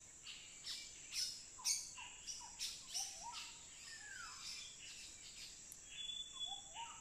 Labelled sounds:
Gola Malimbe (Malimbus ballmanni)
- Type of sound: call
- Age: adult
- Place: Tjeh, Wedjah, Sinoe, Liberia
- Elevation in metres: 120
- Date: 2022-04-28 10:00